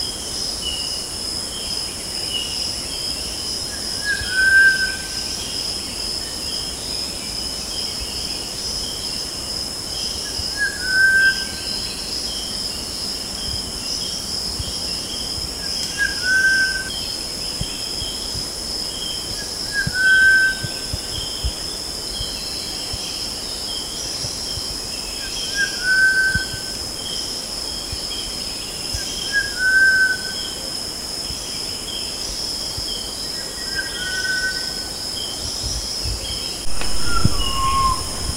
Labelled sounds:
Dark-throated Oriole (Oriolus xanthonotus)
- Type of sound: song